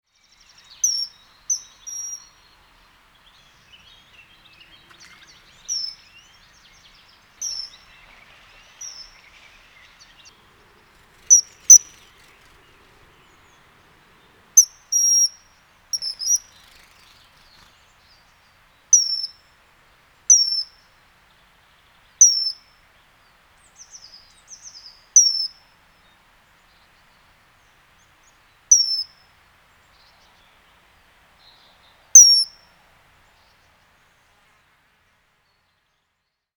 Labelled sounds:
Common Kingfisher (Alcedo atthis)
- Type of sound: call
- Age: adult
- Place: Västra Götalands län, Sweden
- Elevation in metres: 90
- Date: 2019-04-22 05:54